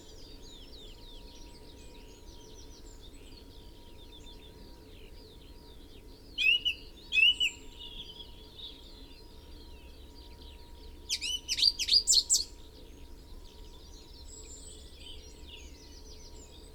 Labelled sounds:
Song Thrush (Turdus philomelos)
- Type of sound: song